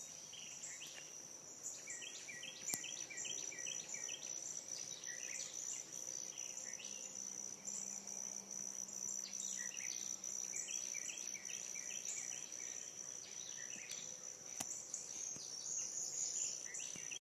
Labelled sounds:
Northern Parula (Setophaga americana)
- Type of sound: song